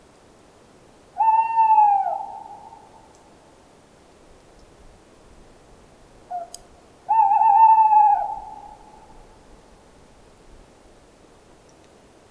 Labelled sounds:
Tawny Owl (Strix aluco)